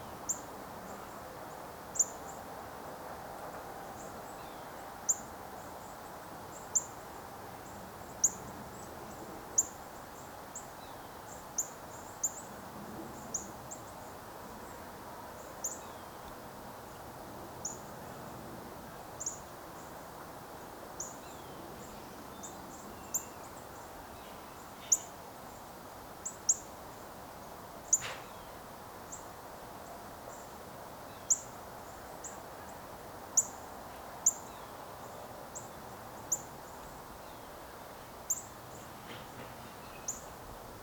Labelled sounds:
Northern Cardinal (Cardinalis cardinalis)
- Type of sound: call